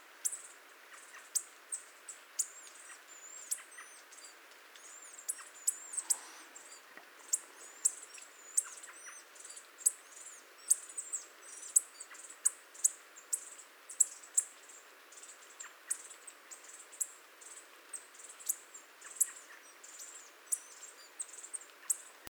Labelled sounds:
Pardusco (Nephelornis oneilli)
- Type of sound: call